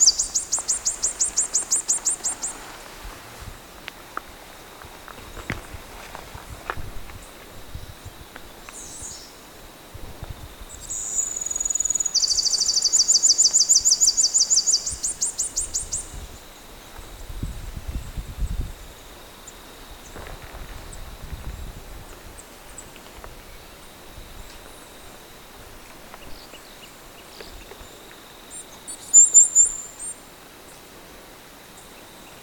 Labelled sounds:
Slate-colored Seedeater (Sporophila schistacea)
- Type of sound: song